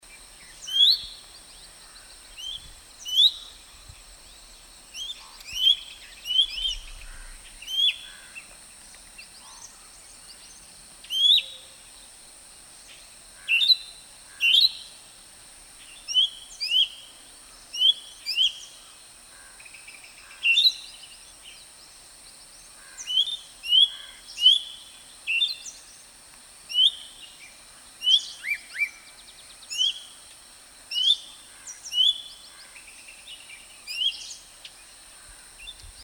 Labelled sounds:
Jerdon's Leafbird (Chloropsis jerdoni)
- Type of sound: song
- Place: Cotarli, Sanguem, South Goa, Goa, India
- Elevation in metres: 20
- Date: 2015-11-08 09:30